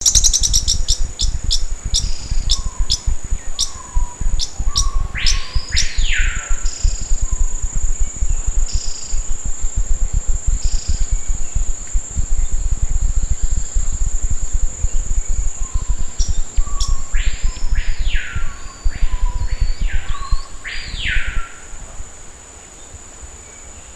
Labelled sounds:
Plain-throated Antwren (Isleria hauxwelli)
- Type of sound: call
- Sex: male
- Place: Novo Repartimento, Pará, Brazil
- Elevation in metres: 150
- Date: 2018-01-20 07:00